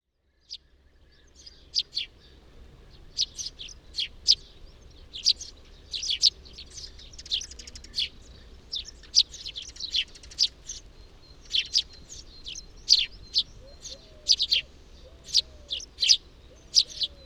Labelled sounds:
Eurasian Tree Sparrow (Passer montanus)
- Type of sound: call
- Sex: female, male
- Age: adult
- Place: Vega de Toledo (near El Carpio de Tajo), Toledo, Castile-La Mancha, Spain
- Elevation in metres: 400
- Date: 2022-04-18 12:30
- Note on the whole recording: Little flock perched on a electric power line